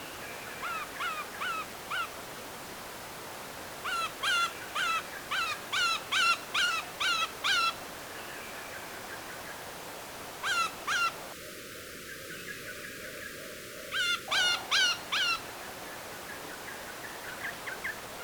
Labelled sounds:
Shelley's Greenbul (Arizelocichla masukuensis)
- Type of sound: call
- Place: Suni camp, Chita Forest, southern Udzungwa Scarp, Tanzania
- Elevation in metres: 1502
- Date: 2019-07-11 18:14